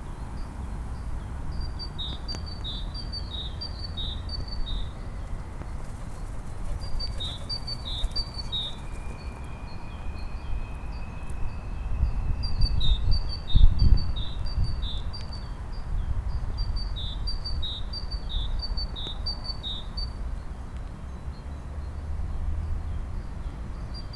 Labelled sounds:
Great Tit (Parus major)
- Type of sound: song